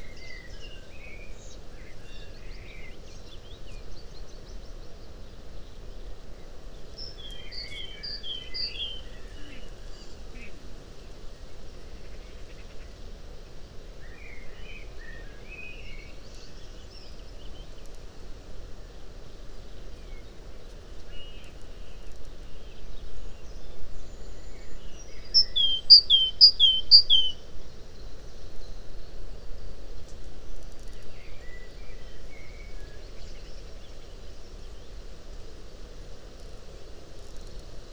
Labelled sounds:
Great Tit (Parus major)
- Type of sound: song